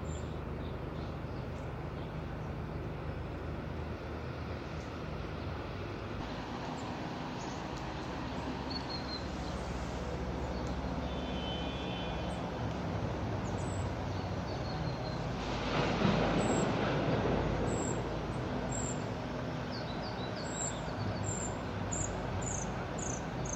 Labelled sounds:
Eurasian Treecreeper (Certhia familiaris)
- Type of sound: call